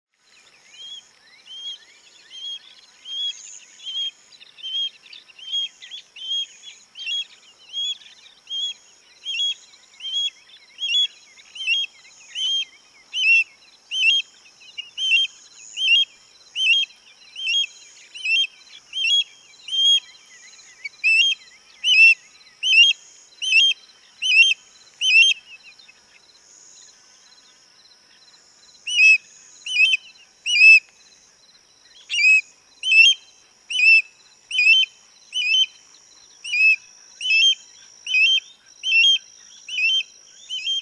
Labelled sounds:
Western Osprey (Pandion haliaetus)
- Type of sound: flight call
- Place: Merritt Island NWR, Pumphouse Road, Brevard County, Florida, United States
- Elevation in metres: 0
- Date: 2018-05-12 06:47
- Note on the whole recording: circling overhead, display